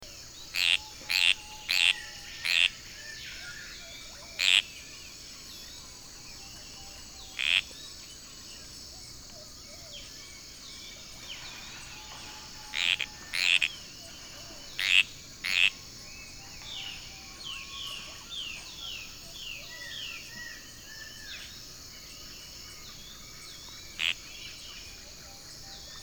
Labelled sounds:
Black-tailed Tityra (Tityra cayana)
- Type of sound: call?
- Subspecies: cayana
- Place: Yasuní Research Station, Parque Nacional Yasuní, Orellana, Ecuador
- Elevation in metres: 250
- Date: 2011-01-06 07:20
- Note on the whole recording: calls from a female plumage bird; recorded from the canopy tower